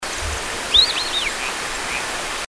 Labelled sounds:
White-faced Whistling Duck (Dendrocygna viduata)
- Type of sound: call
- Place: Isalo National Park, Isalo, Madagascar
- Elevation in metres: 800
- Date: 2013-11-09 06:00